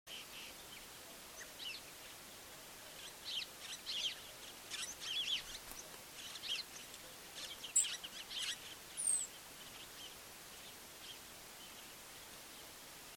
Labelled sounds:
Spanish Sparrow (Passer hispaniolensis)
- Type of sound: call
- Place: arroyo algarbe, hinojos, huelva, andalucía, Spain
- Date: 2015-12-10